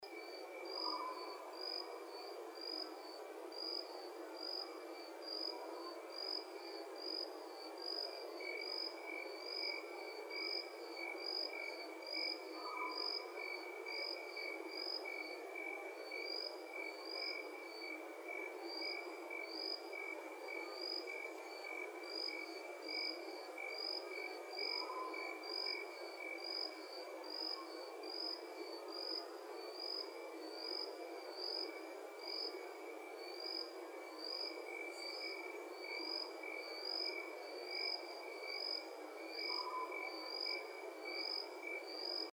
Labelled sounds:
African Scops Owl (Otus senegalensis)
- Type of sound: song
- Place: Coagri, Quinhámel, Biombo, Guinea-Bissau
- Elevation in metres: 10
- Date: 2019-03-20 00:30
- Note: Editing: High-pass filter, heavy hiss reduction, some amplification. Equipment: Olympus LS-12 digital recorder with Audio-technica ATR 6550 shotgun